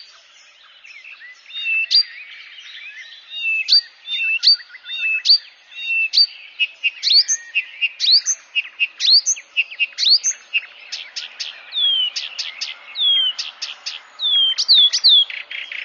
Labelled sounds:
Blyth's Reed Warbler (Acrocephalus dumetorum)